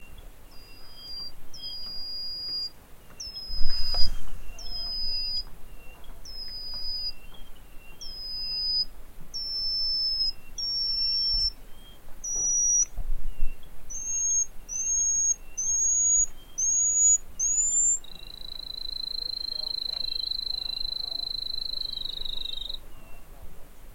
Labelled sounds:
Yellow-bellied Bush Warbler (Horornis acanthizoides)
- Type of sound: song
- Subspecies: concolor
- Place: Taian Township, Miaoli County, Taiwan
- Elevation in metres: 3200
- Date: 2013-07-22 05:30